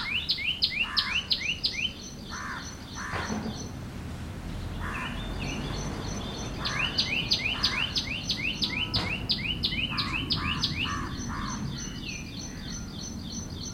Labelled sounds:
Common Tailorbird (Orthotomus sutorius)
- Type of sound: call